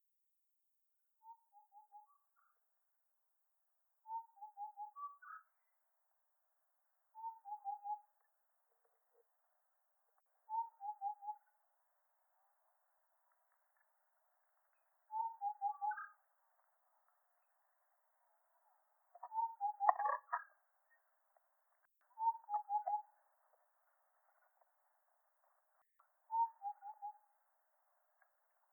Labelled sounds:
Indian Scimitar Babbler (Pomatorhinus horsfieldii)
- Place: Thavinhal, Wayanad, Kerala, India
- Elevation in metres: 1000
- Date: 2020-10-18 07:00
- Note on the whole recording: Recorded from Thalappuzha poyil. edited in Raven lite, Audacty. Noise filter, high pass filter, low pass filter and normalization in audacity. band filter in raven lite to remove unwanted sounds at tow or three places